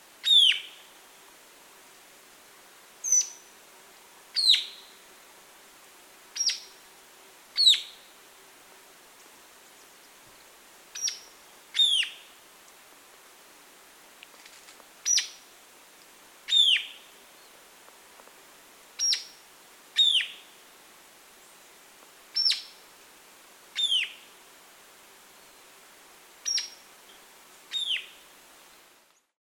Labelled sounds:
White-capped Tanager (Sericossypha albocristata)
- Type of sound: song